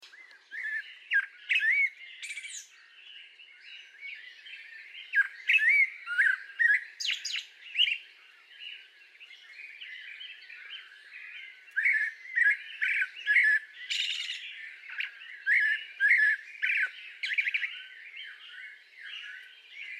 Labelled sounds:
Rufous-backed Thrush (Turdus rufopalliatus)
- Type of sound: call, song
- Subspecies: rufopalliatus
- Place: Cañón Cieneguilla, Alamos, Sonora, MX, Mexico
- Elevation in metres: 400
- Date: 2019-07-25 05:13
- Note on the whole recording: different from those recorded earlier (hence, No 3), which are those in the background (XC504455); a.k.a. T. r. grisior